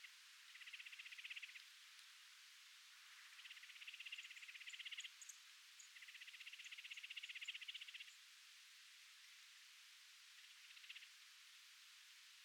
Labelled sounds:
Red-breasted Nuthatch (Sitta canadensis)
- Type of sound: call